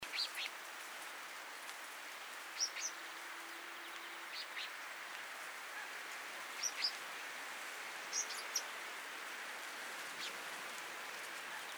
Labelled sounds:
Common Blackbird (Turdus merula)
- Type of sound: begging call
- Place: Akaroa, Canterbury, New Zealand
- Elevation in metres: 0
- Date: 2014-12-05 09:30
- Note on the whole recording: Natural begging call from a recently fledged bird on the ground amid some bushes in exotic plantings. Was being fed by female